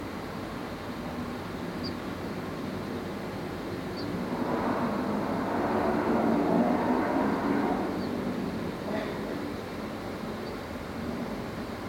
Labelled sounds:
Ortolan Bunting (Emberiza hortulana)
- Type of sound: nocturnal flight call
- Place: Plaça Vila VNG - Catalunya, Spain
- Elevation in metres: 20
- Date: 2022-09-30 02:30